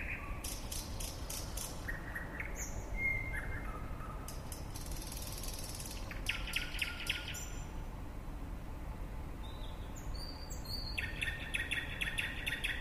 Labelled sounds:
Thrush Nightingale (Luscinia luscinia)
- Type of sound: song